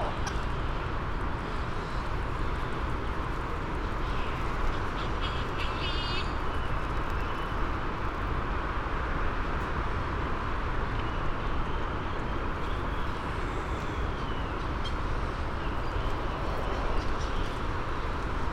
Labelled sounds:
Bonin Petrel (Pterodroma hypoleuca)